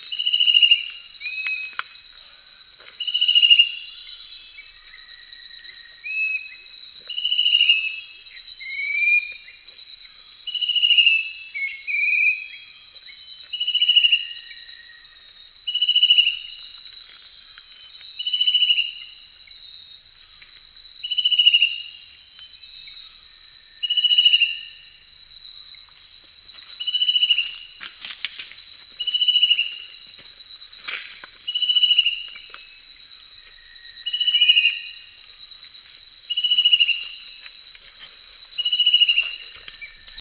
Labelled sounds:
Chestnut-breasted Cuckoo (Cacomantis castaneiventris)
- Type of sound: song